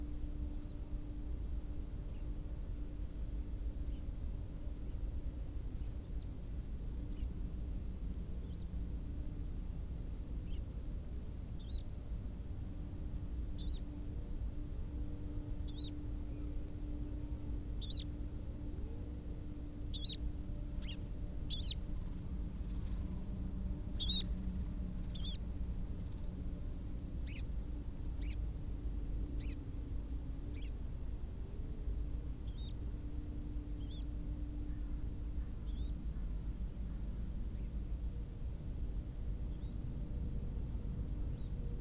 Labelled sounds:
Rock Sparrow (Petronia petronia)
- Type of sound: flight call
- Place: Albussac, Corrèze, Nouvelle-Aquitaine, France
- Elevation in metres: 500
- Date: 2020-11-03 16:01